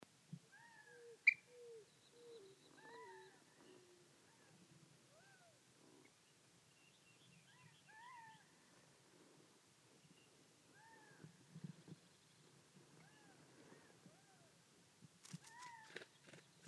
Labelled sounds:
Greater Roadrunner (Geococcyx californianus)
- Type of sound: song
- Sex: male
- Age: adult
- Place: Papago Well, Cabeza Prieta NWR, United States
- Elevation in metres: 200
- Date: 2019-02-26 06:48
- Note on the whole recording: interval shortened at 3:24 by 1:02; extracted from a recording of Myiarchus cinerascens; two distant birds, countersinging at times; low volume and a little messy, but some long sections